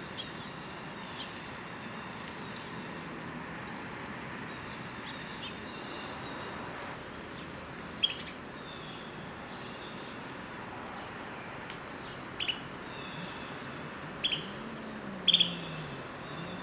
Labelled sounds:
Carolina Wren (Thryothorus ludovicianus)